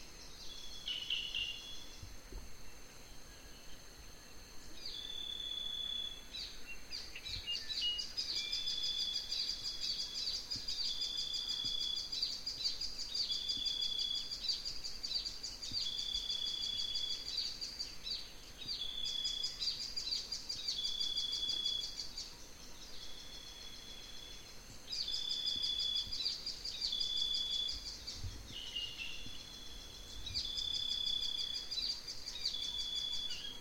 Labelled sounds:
Chestnut-throated Apalis (Apalis porphyrolaema)
- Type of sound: duet
- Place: Rubanda (near Kanaba), Wilaya ya Kisoro, Mkoa wa Magharibi, Uganda
- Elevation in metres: 2300
- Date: 2005-11-21 11:00